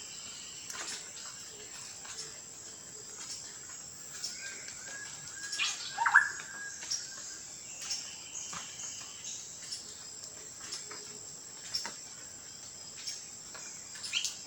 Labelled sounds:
Black-bellied Wren (Pheugopedius fasciatoventris)
- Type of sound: song